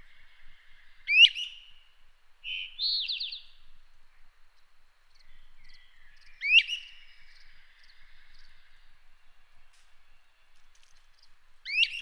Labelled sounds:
Great Crested Flycatcher (Myiarchus crinitus)
- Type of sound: call